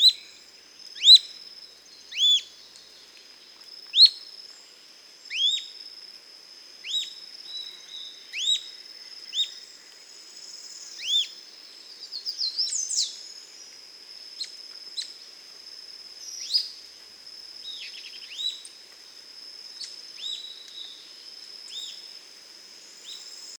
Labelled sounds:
Olivaceous Woodcreeper (Sittasomus griseicapillus)
- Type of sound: call